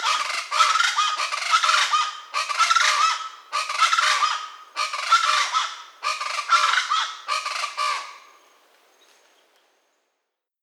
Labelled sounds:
Rufous-vented Chachalaca (Ortalis ruficauda)
- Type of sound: song
- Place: Ecoparque Los Besotes, Valledupar, Cesar, Colombia
- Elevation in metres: 900
- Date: 2018-12-08 07:00